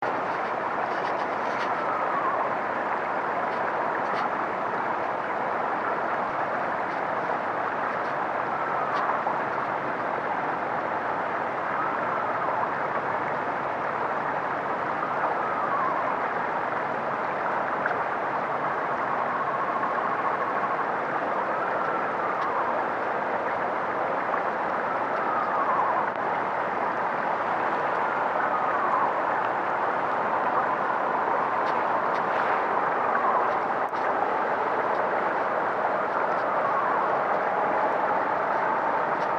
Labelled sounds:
Eastern Screech Owl (Megascops asio)
- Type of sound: song
- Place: Loveland, Larimer County, Colorado, United States
- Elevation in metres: 1500
- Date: 2016-01-01 05:20
- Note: Responded to whistled imitation in a traditional location. Riparian habitat along the Big Thompson River. Recording amplified and filtered for clarity